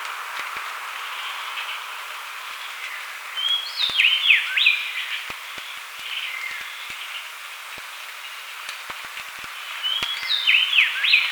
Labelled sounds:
Spot-breasted Wren (Pheugopedius maculipectus)
- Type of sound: song